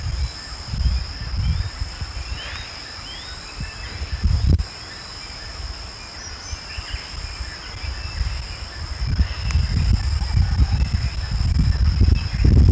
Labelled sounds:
Maroon Shining Parrot (Prosopeia tabuensis)
- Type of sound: call
- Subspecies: taviunensis
- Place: Mt Des Voeux Rd., Taveuni, Fiji
- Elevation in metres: 200
- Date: 2009-07-20 6:40